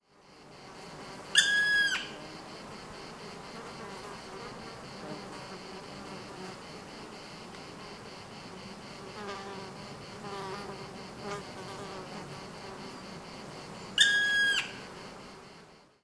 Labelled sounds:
Black Woodpecker (Dryocopus martius)
- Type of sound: call
- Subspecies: martius
- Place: Saint-Julien-en-Beauchêne, Hautes-Alpes, Provence-Alpes-Côte d'Azur, France
- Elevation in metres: 1300
- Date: 2015-07-17 19:00
- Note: Part of a small family group (3-4 birds). A cicada (Cicada orni) calling in the background